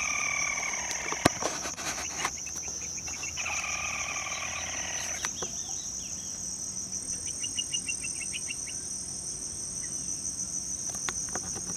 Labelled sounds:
Ruddy Crake (Laterallus ruber)
- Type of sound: song